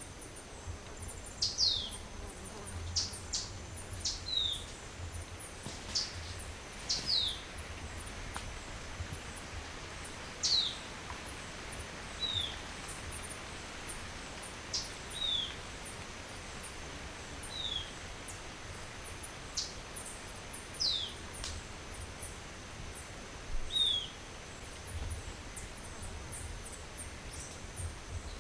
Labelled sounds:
Black-throated Antbird (Myrmophylax atrothorax)